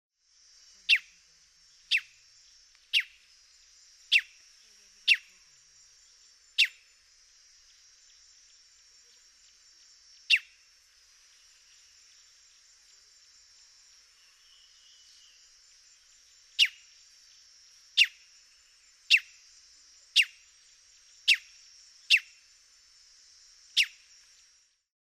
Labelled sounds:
Northern Puffback (Dryoscopus gambensis)
- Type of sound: call
- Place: Masindi farmland, Uganda
- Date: 2022-06-18 17:00